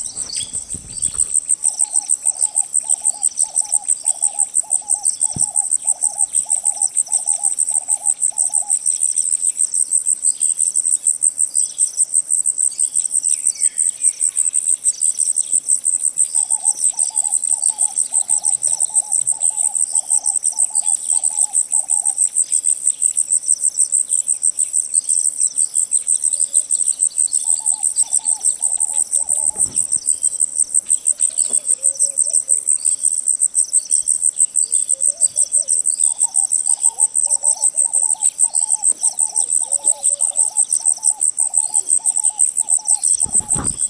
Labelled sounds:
Vinaceous Dove (Streptopelia vinacea)
- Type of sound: song
- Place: Mole National Park, Ghana
- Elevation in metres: 150
- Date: 2021-11-01 06:30